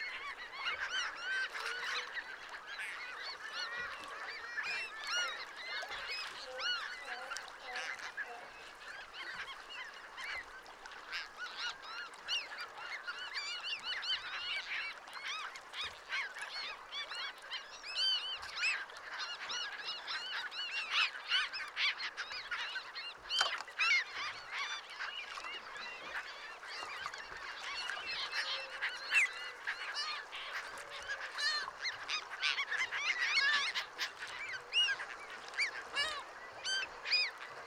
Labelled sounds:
Bonaparte's Gull (Chroicocephalus philadelphia)